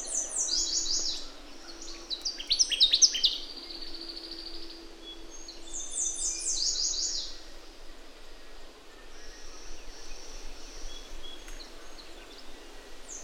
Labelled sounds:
Connecticut Warbler (Oporornis agilis)
- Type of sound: song